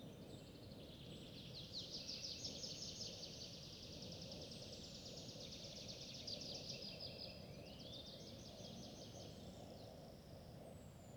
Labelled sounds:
Tree Pipit (Anthus trivialis)
- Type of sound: song